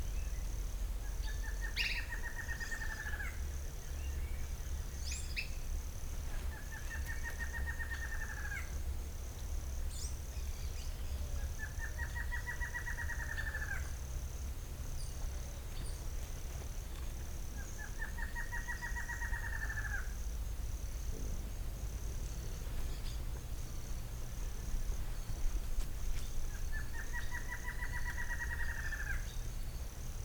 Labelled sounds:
Chestnut-backed Antshrike (Thamnophilus palliatus)
- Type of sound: song
- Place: Foz do rio Sucupira, Porto Franco, Maranhão, Brazil
- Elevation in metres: 140
- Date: 2022-12-06 8:37